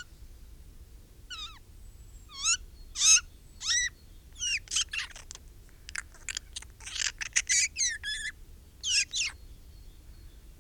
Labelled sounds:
Spotted Nutcracker (Nucifraga caryocatactes)
- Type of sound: song